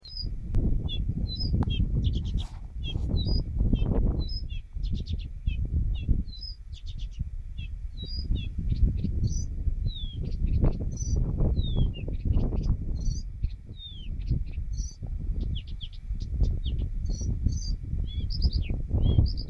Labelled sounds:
Blyth's Reed Warbler (Acrocephalus dumetorum)
- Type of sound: song
- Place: Lista fyr, Farsund, Vest-Agder, Norway
- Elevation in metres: 10
- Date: 2014-06-15 06:20